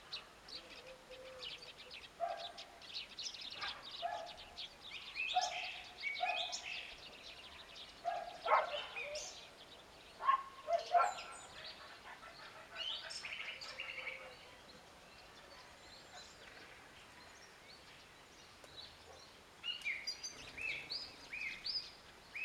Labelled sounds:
Song Thrush (Turdus philomelos)
- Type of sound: song